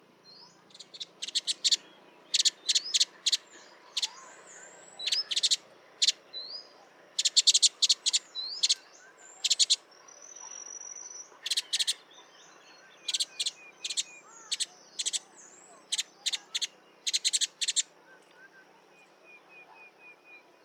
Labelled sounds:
Vinous-throated Parrotbill (Sinosuthora webbiana)
- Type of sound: call
- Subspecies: webbiana
- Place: Wu Yuan area, Shang Rao Shi, Jiang Xi Sheng, China
- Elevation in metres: 80
- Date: 2005-04-25 07:00
- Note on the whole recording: One bird in riverside shrub in agricultural area. Ssp presumed this, but uncertain. Normalised, 10dB NR, 12dB HP 500Hz